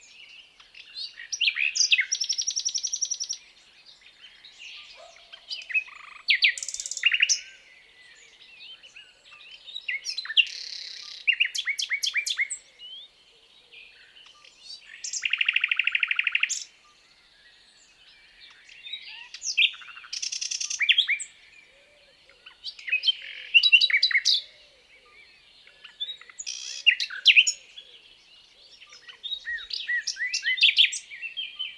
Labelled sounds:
Common Nightingale (Luscinia megarhynchos)
- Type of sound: song